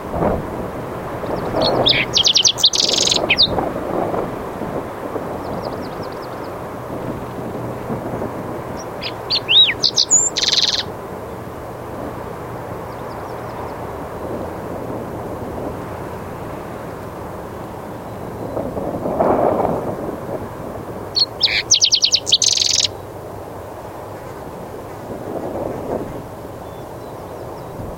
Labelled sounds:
Green-tailed Towhee (Pipilo chlorurus)
- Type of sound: song